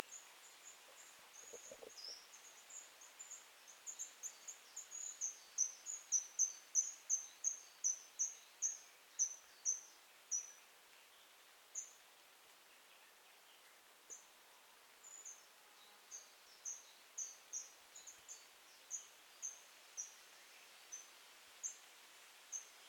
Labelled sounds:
Short-toed Treecreeper (Certhia brachydactyla)
- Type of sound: call
- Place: Wissant, Pas-de-Calais, Hauts-de-France, France
- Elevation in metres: 10
- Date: 2019-07-08 08:00